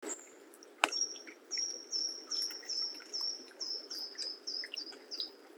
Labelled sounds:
Short-toed Treecreeper (Certhia brachydactyla)
- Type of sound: call
- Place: Augsburg, Siebentischwald, east of past Behringer Hof, Germany
- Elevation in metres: 500
- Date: 2017-08-16 06:30